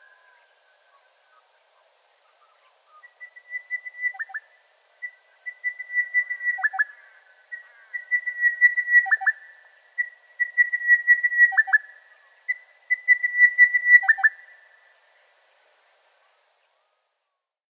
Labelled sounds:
Crested Bellbird (Oreoica gutturalis)
- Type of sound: song